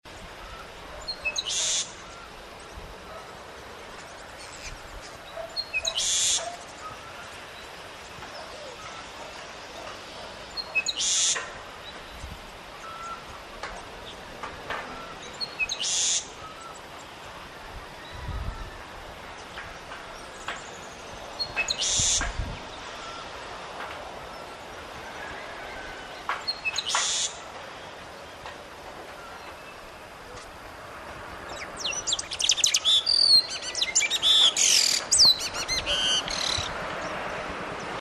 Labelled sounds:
Peruvian Meadowlark (Leistes bellicosus)
- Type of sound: call, flight song
- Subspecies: bellicosa
- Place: Hoya de Loja - Área Urbana, Ecuador
- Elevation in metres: 2100
- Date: 2013-05-29 09:00
- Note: Se registró a este individuo al noroeste de la ciudad en una zona muy intervenida destinada a ganadería. En la parte final de la grabación se puede escuchar claramente la vocalización de despliegue que esta ave realiza en vuelo - flight song. Esta grabación corresponde a un individuo diferente de la grabación XC135877 éste huyo, al llegar el nuevo inidividuo a posarse en una rama cercana del árbol de Eucalipto (Eucalyptus sp) en el que se encontraba perchado